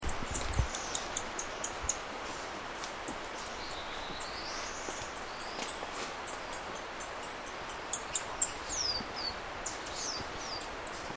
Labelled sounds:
Orange-crowned Fairywren (Clytomyias insignis)
- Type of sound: song
- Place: Enga Province; Kumul Lodge, Papua New Guinea
- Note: Previously published on AVoCet as AV10542. Certainty: 100%. ID determined by: not specifically indicated; recordist normally sees birds recorded and indicates if any question. GPS: xeno-canto